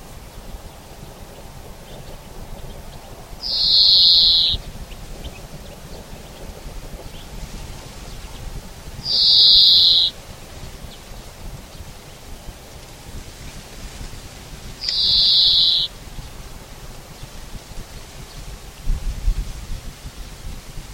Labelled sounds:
European Greenfinch (Chloris chloris)
- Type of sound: call